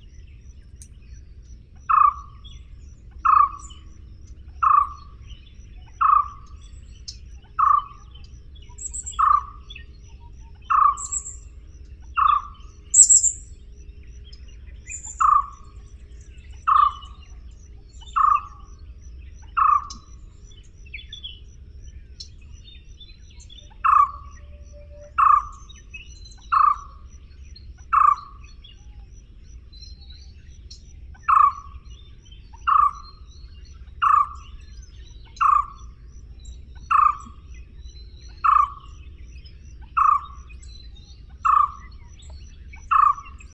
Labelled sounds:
White-cheeked Barbet (Psilopogon viridis)
- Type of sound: call